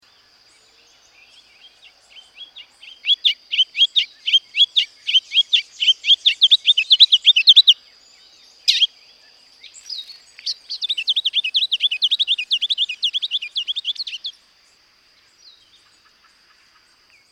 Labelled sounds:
Chiriqui Yellowthroat (Geothlypis chiriquensis)
- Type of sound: call, song
- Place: San Joaquin Marsh, San Vito, Puntarenas, Costa Rica
- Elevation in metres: 950
- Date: 2012-03-02 06:30
- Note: song, one call, and then flight song in response to playback from a male bird sitting at the top of some tall grass along the flooded margins of a large pond